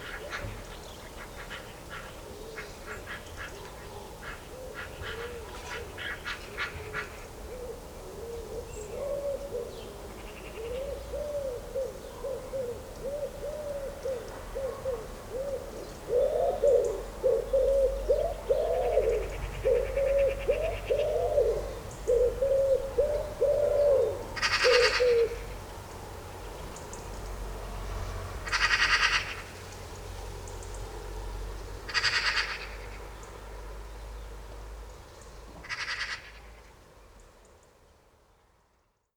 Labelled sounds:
Common Wood Pigeon (Columba palumbus)
- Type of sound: song